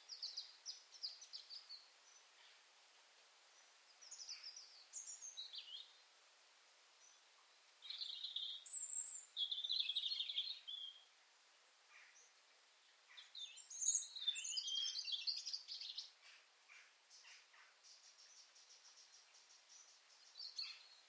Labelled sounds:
European Robin (Erithacus rubecula)
- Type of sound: song